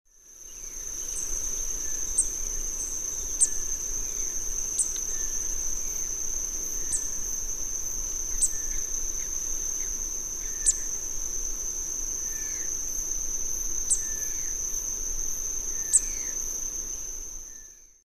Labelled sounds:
Purple Honeycreeper (Cyanerpes caeruleus)
- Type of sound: call
- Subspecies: microrhynchus
- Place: Napo: km 11.6 Narupa-Loreto road, Ecuador
- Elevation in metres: 1275